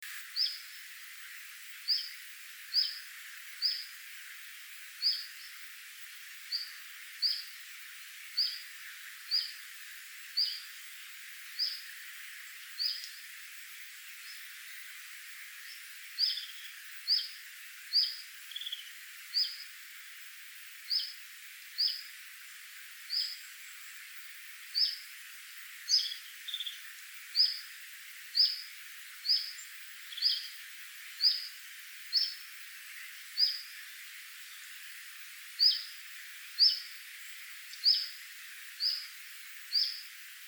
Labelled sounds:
Common Chiffchaff (Phylloscopus collybita)
- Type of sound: call
- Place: Augsburg, Siebentischwald, east of past Behringer Hof, Germany
- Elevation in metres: 500
- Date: 2017-08-14 16:30
- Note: in mixed forest -- sound was trapped (!) ..habi:'TANE.a-TÜ-REWE' ---- this is a 4 days lasting try to record birds in moult -...i fastened my recorder on a little tree, in a seldom of humans entered place in mixed forest -- ...sorry for the 'not so nice' acustis-noise-polution: this is a waterfall of river Lech -- ( ...and cars and train of some km's away routs)